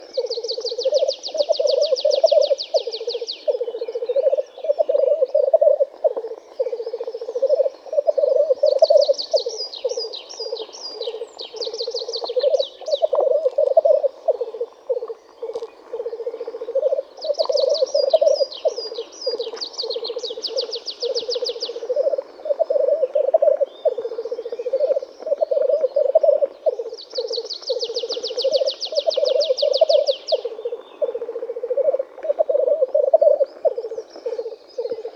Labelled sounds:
Black Grouse (Lyrurus tetrix)
- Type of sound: song
- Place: Parc naturel régional du Vercors (near Lans-en-Vercors), Isere, Auvergne-Rhône-Alpes, France
- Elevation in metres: 1700
- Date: 2022-05-26 07:00